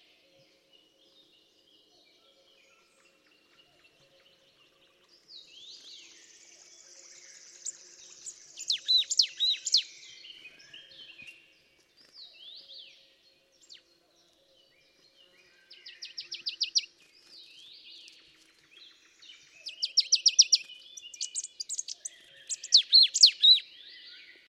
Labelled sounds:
Marsh Tit (Poecile palustris)
- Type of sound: song